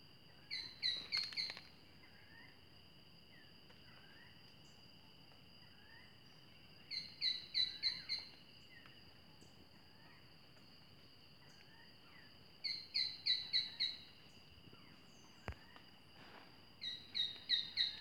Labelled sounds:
Western Woodhaunter (Automolus virgatus)
- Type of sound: call